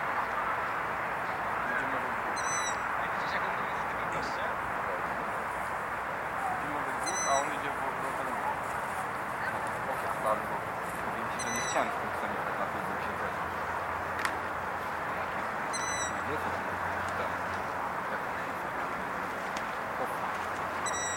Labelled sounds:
Long-eared Owl (Asio otus)
- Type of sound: call